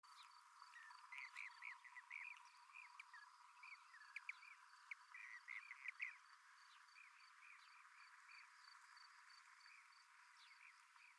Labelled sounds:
Blue-cheeked Bee-eater (Merops persicus)
- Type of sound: call
- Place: Jizzakh District, Jizzakh Province, Uzbekistan
- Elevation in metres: 300
- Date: 2014-05-06 18:30